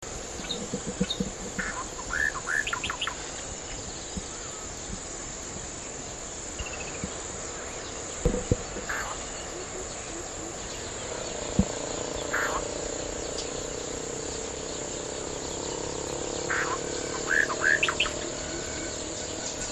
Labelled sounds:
Greater Swamp Warbler (Acrocephalus rufescens)
- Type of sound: call
- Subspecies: ansorgei
- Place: Dunga, Kisumu, Kenya
- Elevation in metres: 1150
- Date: 2011-01-18 06:45